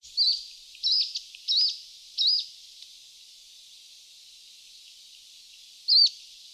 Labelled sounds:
Brown-backed Chat-Tyrant (Ochthoeca fumicolor)